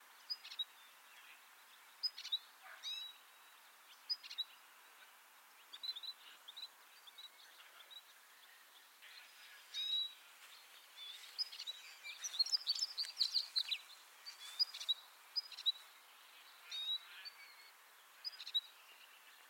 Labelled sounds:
Lawrence's Goldfinch (Spinus lawrencei)
- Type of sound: call, song
- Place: Redlands, California, United States
- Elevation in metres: 380
- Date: 2013-03-02 09:00